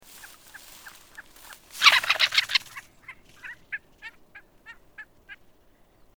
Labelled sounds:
Magellanic Snipe (Gallinago magellanica)
- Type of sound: call
- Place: PN Torres del Paine, XII Region, Chile
- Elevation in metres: 150
- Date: 2011-10-28 09:00
- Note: calls from a flushing bird